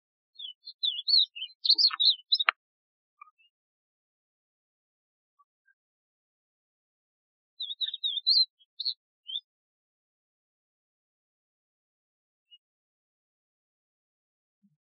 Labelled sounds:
Rufous-tailed Lark (Ammomanes phoenicura)
- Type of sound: call